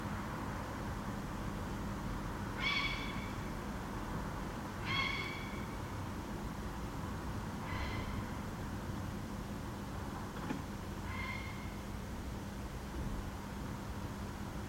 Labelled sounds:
Grey Heron (Ardea cinerea)
- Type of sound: flight call, nocturnal flight call
- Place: Great Britain (near Malmesbury), Wiltshire, England, United Kingdom
- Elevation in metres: 80
- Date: 2021-01-23 01:30
- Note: Snip taken from a nocturnal recording